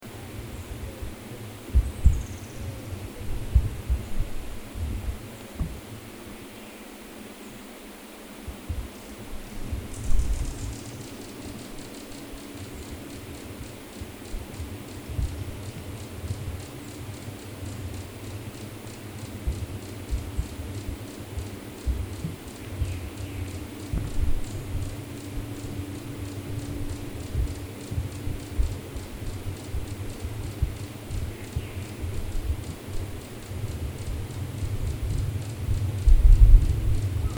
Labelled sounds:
Glittering-bellied Emerald (Chlorostilbon lucidus)
- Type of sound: flight call, song
- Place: Araraquara, São Paulo, Brazil
- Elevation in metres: 600
- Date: 2012-06-19 07:00
- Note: FNJV 29531 - Casa da Floresta